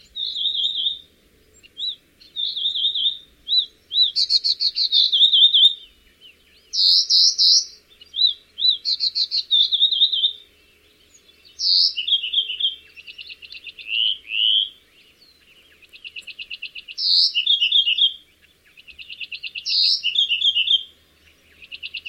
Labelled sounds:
Firethroat (Calliope pectardens)
- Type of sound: song